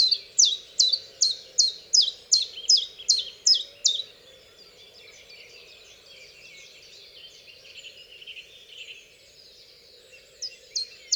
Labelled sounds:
Common Chiffchaff (Phylloscopus collybita)
- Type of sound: song